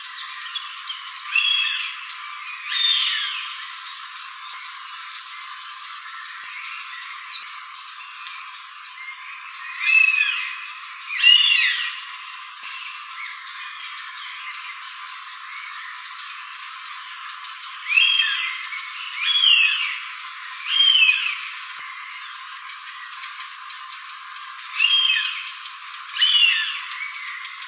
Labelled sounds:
Northern Goshawk (Accipiter gentilis)
- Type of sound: call
- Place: Berlin, Berlin, Germany
- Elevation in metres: 40
- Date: 2017-06-04 18:00
- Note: High pass filtered at 1000 Hz to remove unwanted noise. Recorded in parkland in Berlin in an area close to water and mixed deciduous trees. Bird was nesting and had chicks. Bird was female